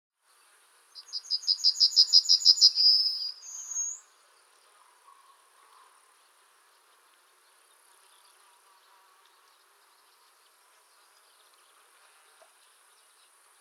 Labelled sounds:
Yellowhammer (Emberiza citrinella)
- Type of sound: song
- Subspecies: citrinella
- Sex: male
- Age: adult
- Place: Gmina Budzyń (near Budzyń), chodzieski, Wielkopolskie, Poland
- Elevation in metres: 80
- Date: 2021-07-15 19:00